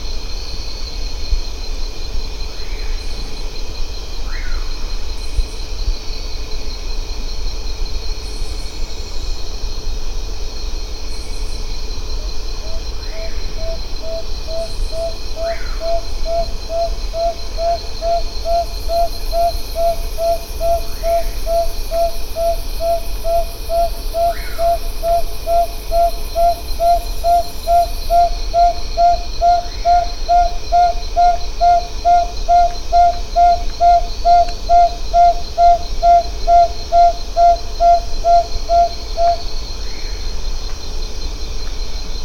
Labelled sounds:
Tawny-bellied Screech Owl (Megascops watsonii)
- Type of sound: song